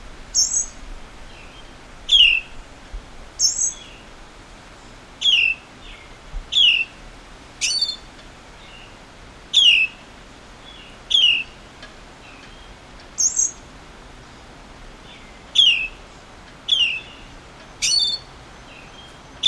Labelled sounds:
Red-legged Thrush (Turdus plumbeus)
- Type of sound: song